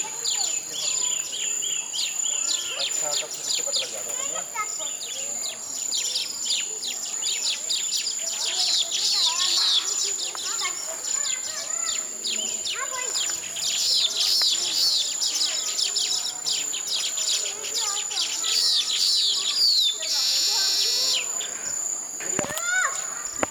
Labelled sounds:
Baya Weaver (Ploceus philippinus)
- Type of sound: call